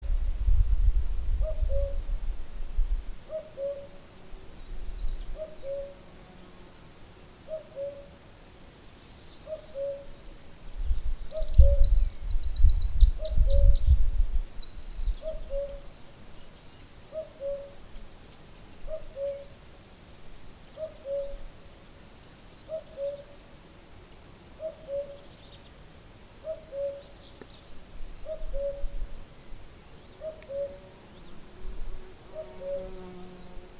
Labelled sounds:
Common Cuckoo (Cuculus canorus)
- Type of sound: song
- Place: Sierra de Segura, Jaén, Andalusia, Spain
- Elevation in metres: 1600
- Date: 2020-05-17 11:30